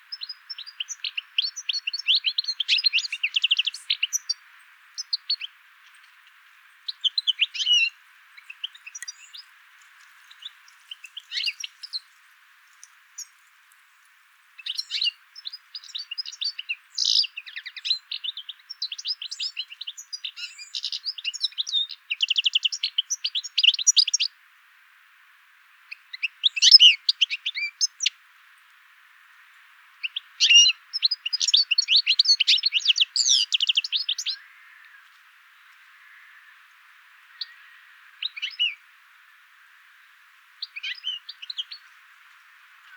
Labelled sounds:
European Goldfinch (Carduelis carduelis)
- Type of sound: song
- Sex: male
- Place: Talamone, Grosseto, Tuscany, Italy
- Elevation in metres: 30
- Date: 2013-03-03 17:00